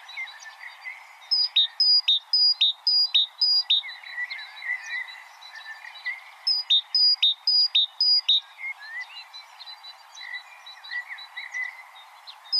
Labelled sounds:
Great Tit (Parus major)
- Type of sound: song